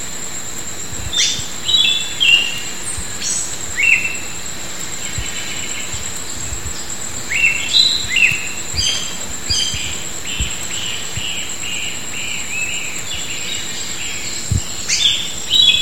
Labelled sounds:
Yellow-legged Thrush (Turdus flavipes)
- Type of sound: song